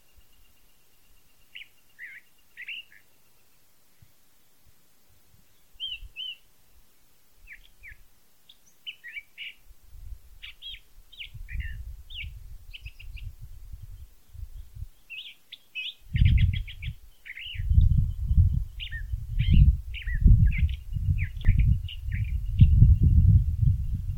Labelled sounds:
California Thrasher (Toxostoma redivivum)
- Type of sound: drumming, subsong
- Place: upper Mix Canyon Rd, Solano County, California, United States
- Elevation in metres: 650
- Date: 2020-03-21 10:00